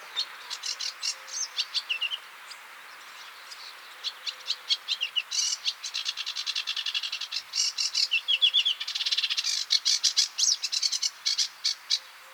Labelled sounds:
Sedge Warbler (Acrocephalus schoenobaenus)
- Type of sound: song